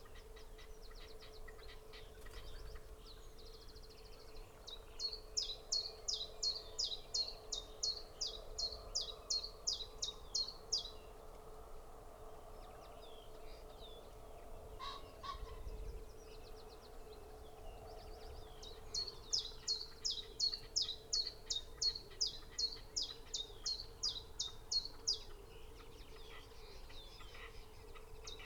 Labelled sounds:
Common Chiffchaff (Phylloscopus collybita)
- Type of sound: song